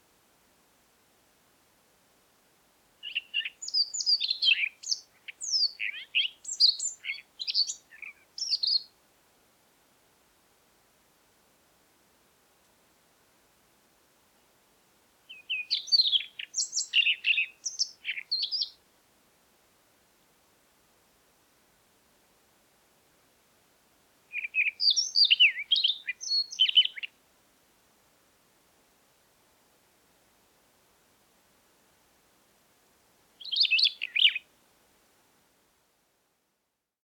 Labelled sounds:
Siberian Rubythroat (Calliope calliope)
- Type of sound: song